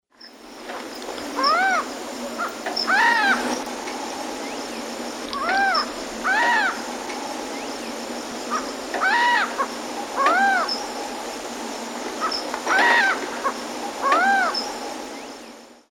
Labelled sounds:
Burrowing Owl (Athene cunicularia)
- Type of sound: call
- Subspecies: nanodes
- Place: Loja: SW of Zapotillo, Ecuador
- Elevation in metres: 150